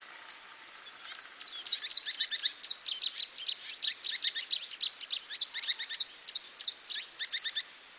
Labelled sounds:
Long-tailed Reed Finch (Donacospiza albifrons)
- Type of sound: song
- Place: Anita Garibaldi, Santa Catarina, Brazil
- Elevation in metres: 800
- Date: 2012-08-29 14:06